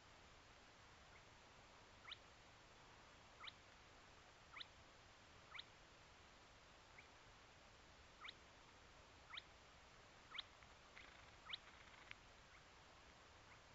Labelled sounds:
Spotted Crake (Porzana porzana)
- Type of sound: song